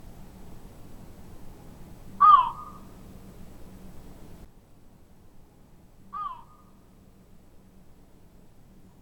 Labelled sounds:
Eurasian Bittern (Botaurus stellaris)
- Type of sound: call, flight call, nocturnal flight call
- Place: Stiens, Leeuwarden, Friesland, Netherlands
- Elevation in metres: 0
- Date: 2021-10-24 05:02
- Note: Zoom H5 nocmig recording. First halve noise reduction/amplification. Second halve unedited. Twice the same sound